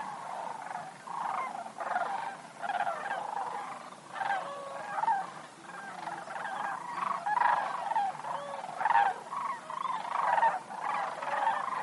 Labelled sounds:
Sandhill Crane (Antigone canadensis)
- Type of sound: call